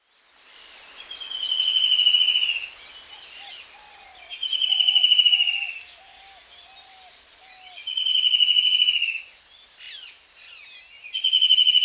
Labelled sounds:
White-throated Kingfisher (Halcyon smyrnensis)
- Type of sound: call
- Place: Yala National Park, Buttuwa, Southern Province., Sri Lanka
- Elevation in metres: 10
- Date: 2014-05-27 08:00